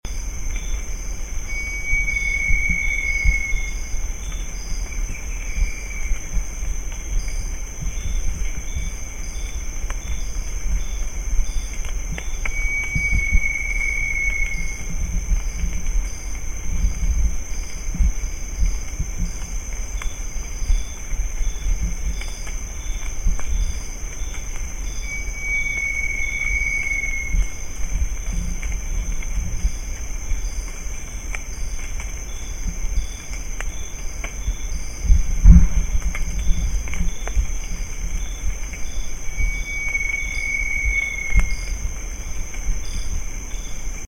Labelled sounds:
Little Tinamou (Crypturellus soui)
- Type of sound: song
- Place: Santa Cruz Cabrália, Bahia, Brazil
- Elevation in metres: 130
- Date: 2011-10-28 06:30
- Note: FNJV 29735 - Acervo Casa da Floresta